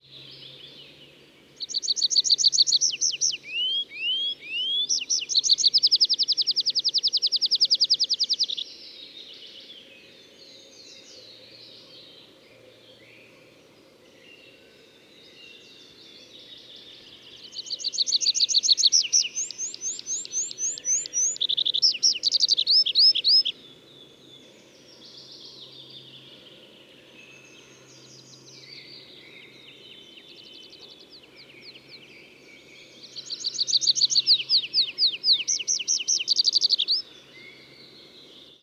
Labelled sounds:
Tree Pipit (Anthus trivialis)
- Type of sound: song
- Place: Seržu tīrelis, Valles pagasts, Latvia
- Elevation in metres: 50
- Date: 2006-05-08 05:31